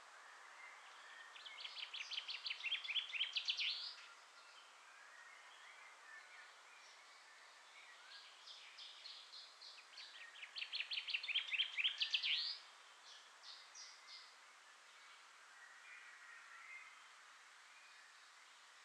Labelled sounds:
Common Chaffinch (Fringilla coelebs)
- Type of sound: song
- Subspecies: canariensis
- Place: Isla de la Palma, Santa Cruz de Tenerife, Canary Islands, Spain
- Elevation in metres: 850
- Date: 2013-02-17 15:00
- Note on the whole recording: Also known as ssp palmae